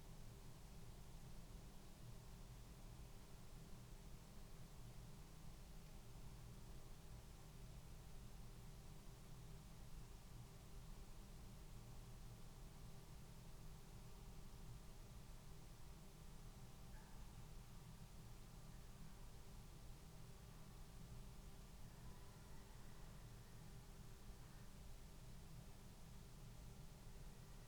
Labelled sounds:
Tawny Owl (Strix aluco)